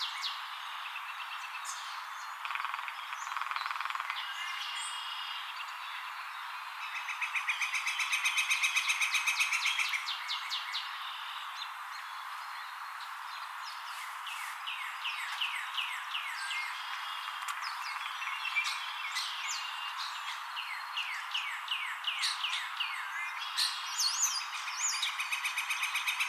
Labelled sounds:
Northern Flicker (Colaptes auratus)